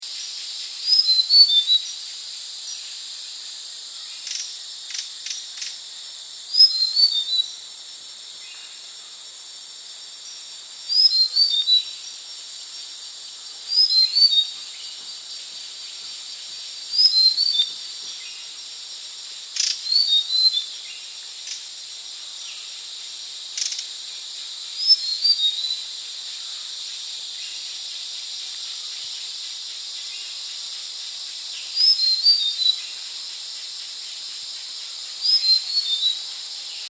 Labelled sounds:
Bornean Blue Flycatcher (Cyornis superbus)
- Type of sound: call, song
- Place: Danum Valley Field Centre, Danum Valley, Sabah, Borneo, Malaysia